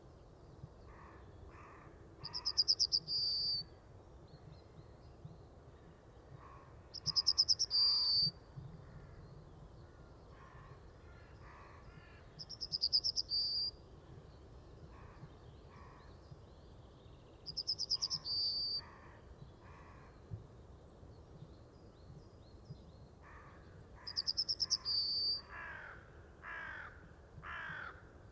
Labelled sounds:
Yellowhammer (Emberiza citrinella)
- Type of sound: song
- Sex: male
- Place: Thetford Forest, United Kingdom
- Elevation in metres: 40
- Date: 2020-03-16 09:44